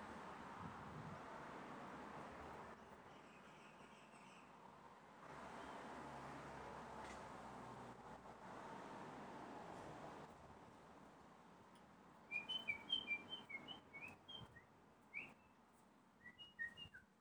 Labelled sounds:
Common Myna (Acridotheres tristis)
- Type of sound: song